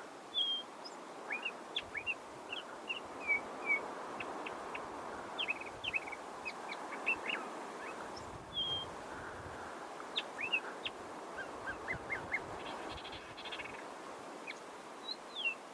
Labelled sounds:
Chestnut-vented Warbler (Curruca subcoerulea)
- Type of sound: song